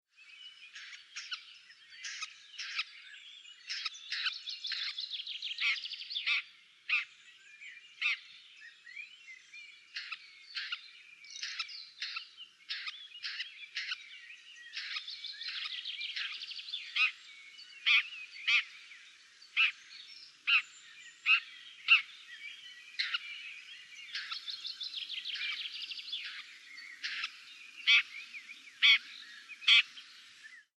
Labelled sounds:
Red-backed Shrike (Lanius collurio)
- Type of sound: call
- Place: Waharday, Luxembourg, Belgium
- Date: 2008-05-25 09:20